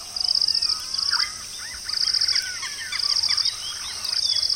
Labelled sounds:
Orange-breasted Green Pigeon (Treron bicinctus)
- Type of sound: song
- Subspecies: leggei
- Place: Palm Garden Hotel, Anuradhapura, North Central Province, Sri Lanka
- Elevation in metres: 110
- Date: 2014-12-09 07:00